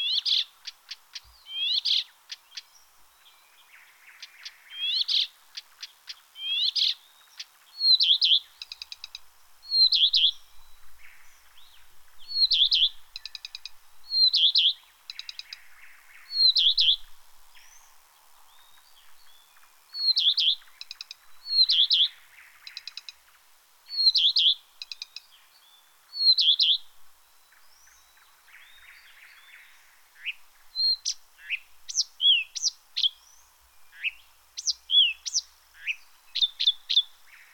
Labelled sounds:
Blyth's Reed Warbler (Acrocephalus dumetorum)